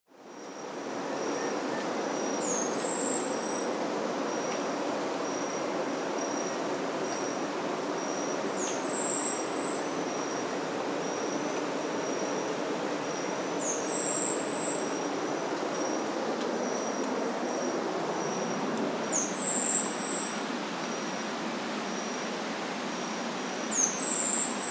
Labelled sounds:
Orange-billed Sparrow (Arremon aurantiirostris)
- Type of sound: song
- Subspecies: spectabilis
- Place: Copalinga Lodge (Zamora - Zamora Chinchipe), Ecuador
- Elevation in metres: 950
- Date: 2014-04-25 17:45